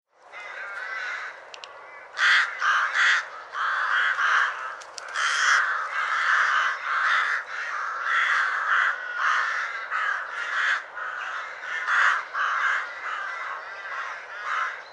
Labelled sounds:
Rook (Corvus frugilegus)
- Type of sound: call
- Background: Kauw)
- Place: Vurste, Oost-Vlaanderen, Belgium
- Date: 2008-03-08 08:00
- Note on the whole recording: Near colony